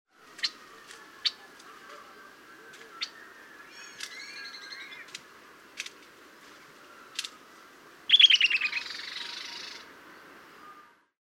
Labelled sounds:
Spectacled Weaver (Ploceus ocularis)
- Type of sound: call
- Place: Negash lodge, Ethiopia
- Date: 2015-12-21 9:00